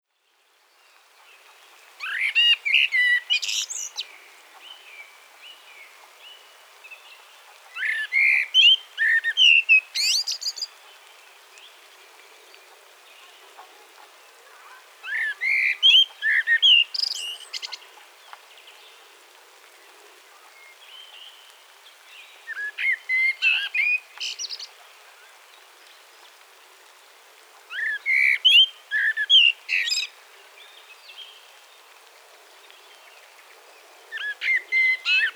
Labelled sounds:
Common Blackbird (Turdus merula)
- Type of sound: call, song
- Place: Naturpark Stromberg-Heuchelberg, Baden-Württemberg, Germany
- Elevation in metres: 300
- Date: 2015-03-10
- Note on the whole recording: Starts calling when a second male Blackbird appears (3:17). Field hedge, dusk